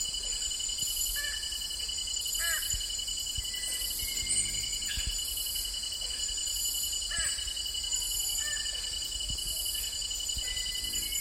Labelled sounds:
Nankeen Night Heron (Nycticorax caledonicus)
- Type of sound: call
- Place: Kokas, Kabupaten Fakfak, Papua Barat, Indonesia
- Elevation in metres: 40
- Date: 2012-08-28 18:41
- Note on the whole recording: This species was not seen while recording (at dusk) but several individuals were present along a forested stream earlier in the day + the recorded calls match with other recordings I found online